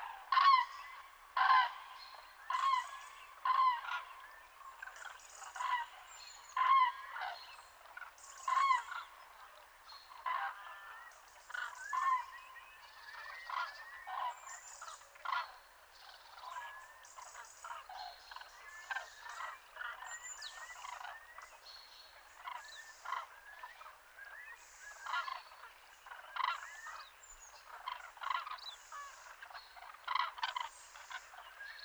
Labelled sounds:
Common Crane (Grus grus)
- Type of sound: call